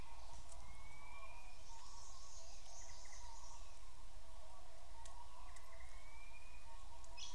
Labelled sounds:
Brown Quail (Synoicus ypsilophorus)
- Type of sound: call
- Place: NBF10, Kakadu, West Arnhem Shire, Northern Territory, Australia
- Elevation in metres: 30
- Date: 2018-04-17 6:50
- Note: At 0:01 and 0:06 br-riipp